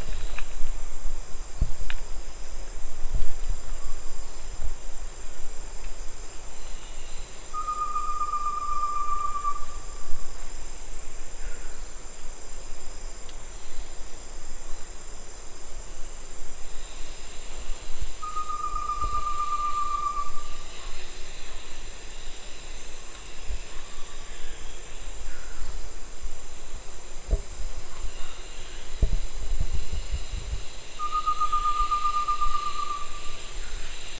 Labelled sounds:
Amazonian Pygmy Owl (Glaucidium hardyi)
- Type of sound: song